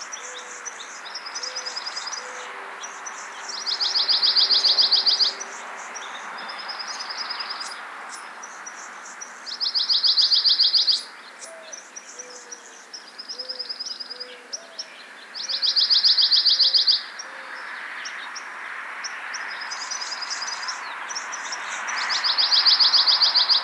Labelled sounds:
Dark-eyed Junco (Junco hyemalis)
- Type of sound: song